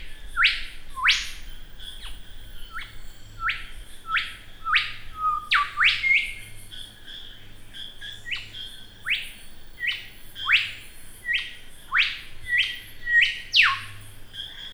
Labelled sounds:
Oriole Whistler (Pachycephala orioloides)
- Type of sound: song